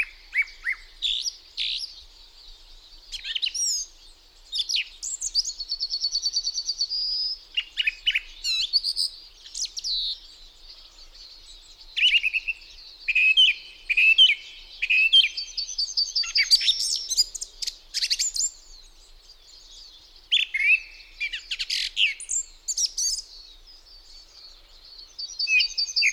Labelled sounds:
Song Thrush (Turdus philomelos)
- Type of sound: song